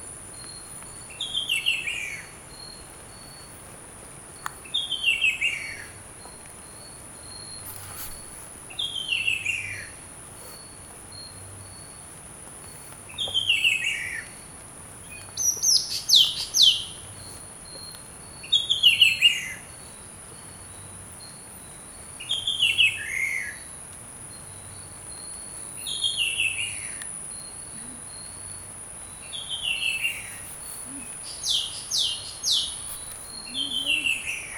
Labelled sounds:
Balicassiao (Dicrurus balicassius)
- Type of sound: call, song
- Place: Road Near Tres Marias Silago Leyte, Philippines
- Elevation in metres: 50
- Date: 2018-05-30 16:00